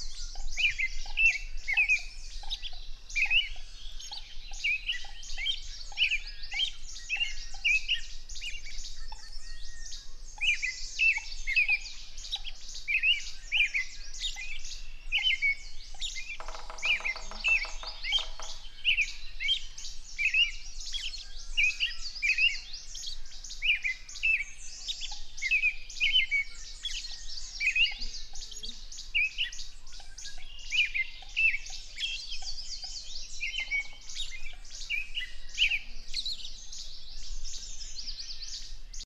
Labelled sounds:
Yellow-bellied Sapsucker (Sphyrapicus varius)